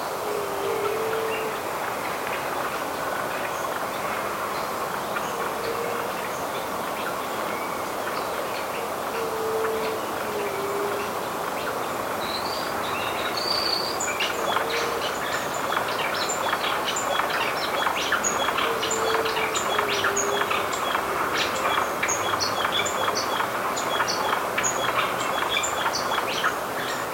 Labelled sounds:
Curve-winged Sabrewing (Pampa curvipennis)
- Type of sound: song